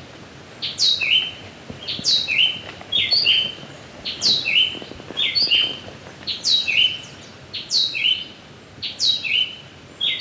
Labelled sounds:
Grey-breasted Wood Wren (Henicorhina leucophrys)
- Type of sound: song